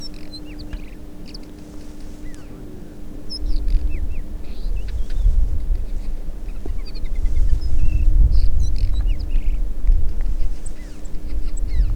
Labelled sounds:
Atlas Wheatear (Oenanthe seebohmi)
- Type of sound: song
- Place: Oukaimeden, Al Haouz, Marrakech-Safi, Morocco
- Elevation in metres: 2600
- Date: 2014-03-21 09:00